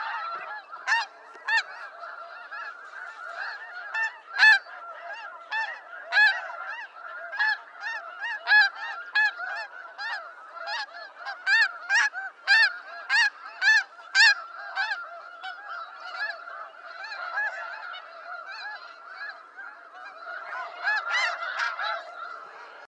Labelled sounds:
Snow Goose (Anser caerulescens)
- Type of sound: call